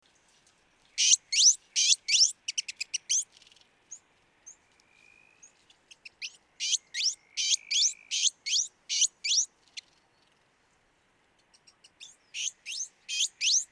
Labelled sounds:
Plain-tailed Warbling Finch (Microspingus alticola)
- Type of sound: song
- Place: Llanganuco Lakes, Huascaran National Park, Ancash, Peru
- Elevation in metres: 4800
- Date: 2013-11-23 06:30
- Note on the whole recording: song? from the same bird as in XC189615 in response to playback